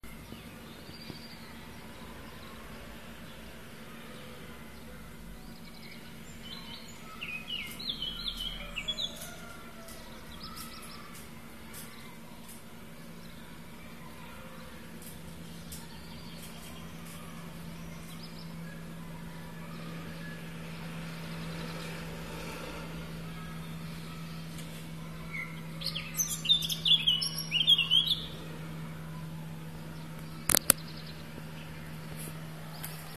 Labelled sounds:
Eurasian Blackcap (Sylvia atricapilla)
- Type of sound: song
- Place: Provins, Seine-et-Marne, Île-de-France, France
- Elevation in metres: 90
- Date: 2016-06-07 09:30
- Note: I think it's a black cap... it didn't sing for long, only few notes hidden in a tree. Can you confirm it's a black cap? (what a lovely song by the way)